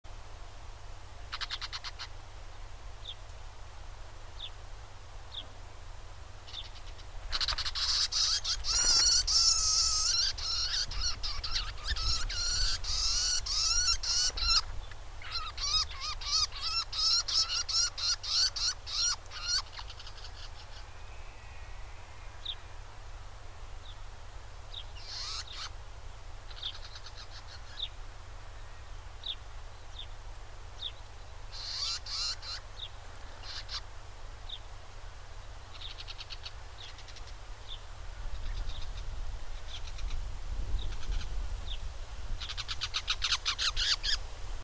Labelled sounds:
Woodchat Shrike (Lanius senator)
- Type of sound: begging call
- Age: juvenile
- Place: bollullos par del condado, huelva, andalucía, Spain
- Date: 2016-06-25